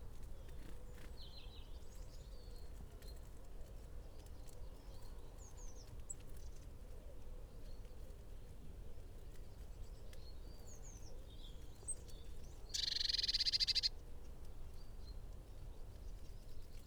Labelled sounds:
Eurasian Blue Tit (Cyanistes caeruleus)